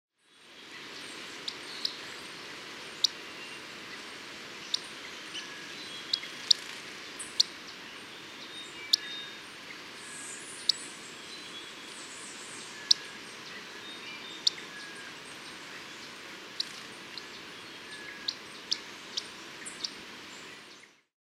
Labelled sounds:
Black-capped Flycatcher (Empidonax atriceps)
- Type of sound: call
- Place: Sendero los Quetzales (Cerro Punta side), Panama
- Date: 2015-03-02 10:00